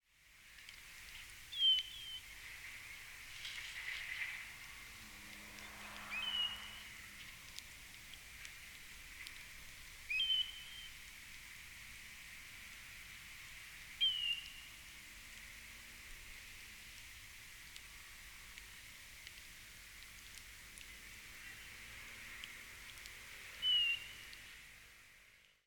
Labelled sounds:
European Golden Plover (Pluvialis apricaria)
- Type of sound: nocturnal flight call
- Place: Arrondissement d'Orléans (near Chécy), Loiret, Centre-Val de Loire, France
- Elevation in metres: 110
- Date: 2024-02-05 20:00